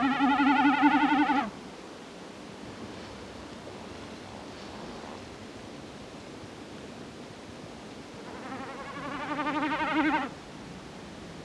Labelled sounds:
Common Snipe (Gallinago gallinago)